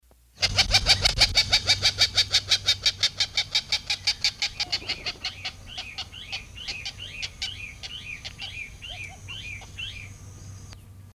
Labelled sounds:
Wattled Jacana (Jacana jacana)
- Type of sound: call
- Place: Ilha Marchantaria, south of Manaus, Brazil
- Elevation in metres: 10
- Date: 2001-07-08 10:00
- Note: Downstream end of island - flooded grassland - two birds flying about